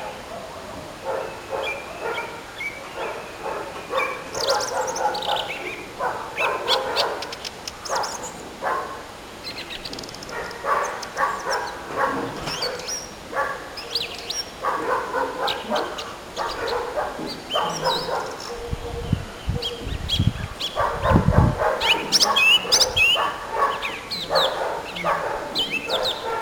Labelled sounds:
Song Thrush (Turdus philomelos)
- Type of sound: song